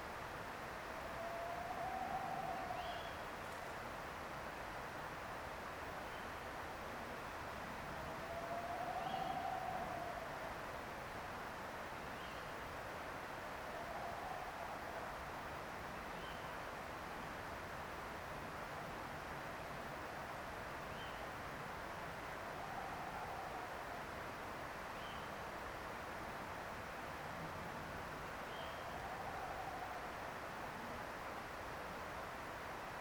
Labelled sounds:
Tawny Owl (Strix aluco)
- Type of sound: song